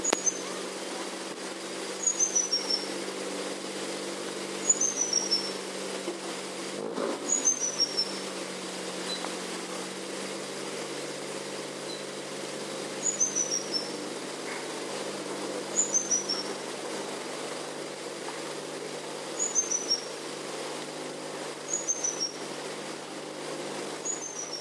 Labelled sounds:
Temminck's Sunbird (Aethopyga temminckii)
- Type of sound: song
- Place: Liwagu Restaurant, Mount Kinabalu, Sabah, Borneo, Malaysia
- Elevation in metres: 1600
- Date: 2012-11-10 17:06